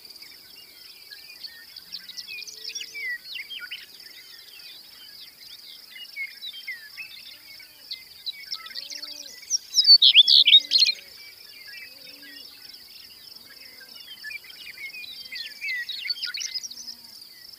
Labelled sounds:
Chestnut-collared Longspur (Calcarius ornatus)